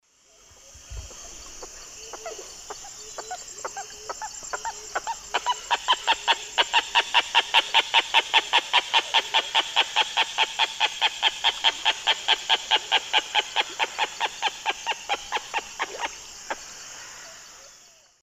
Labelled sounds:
Wattled Jacana (Jacana jacana)
- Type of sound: call
- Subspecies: intermedia
- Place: Orellana: Laguna Añangu ('Napo Wildlife Center'), s-bank Río Napo, Ecuador
- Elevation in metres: 225